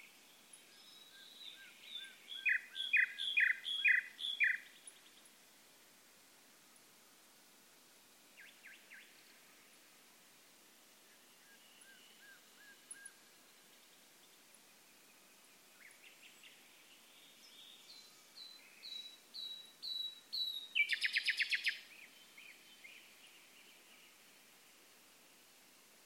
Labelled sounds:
Common Nightingale (Luscinia megarhynchos)
- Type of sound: song